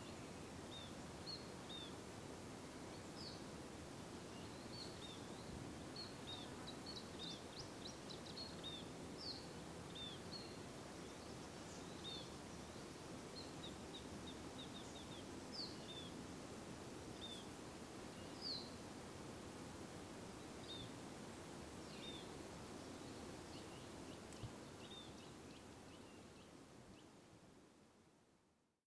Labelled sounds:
Scaly-breasted Munia (Lonchura punctulata)
- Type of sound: call